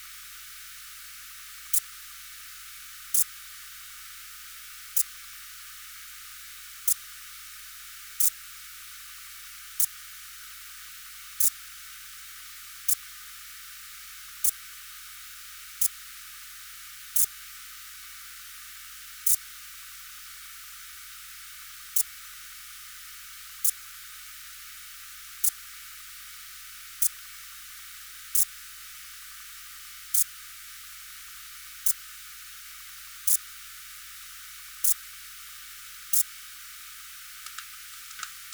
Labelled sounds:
Maquis Bush-cricket (Rhacocleis silvestrii)
- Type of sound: calling song